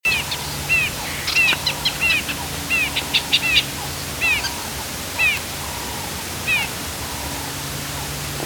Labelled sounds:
Acacia Pied Barbet (Tricholaema leucomelas)
- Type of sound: song
- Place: Grahamstown, Western District, Eastern Cape, South Africa
- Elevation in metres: 480
- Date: 2015-06-06 08:30
- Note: Nasal calls given by a single bird from a thicket of Acacia karoo. Volume enhanced slightly